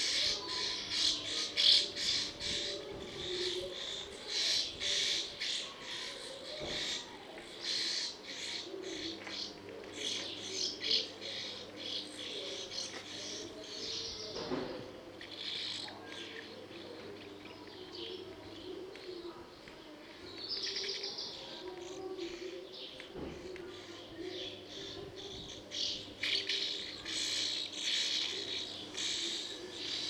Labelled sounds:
Common House Martin (Delichon urbicum)